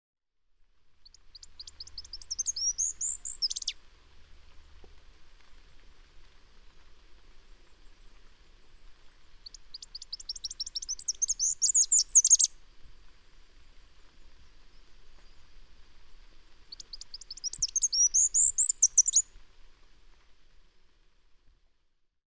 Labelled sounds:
Goldcrest (Regulus regulus)
- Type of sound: song
- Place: Cabrita, Terceira, Azores, Portugal
- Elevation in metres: 440
- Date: 2023-09-14 10:00
- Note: Still raining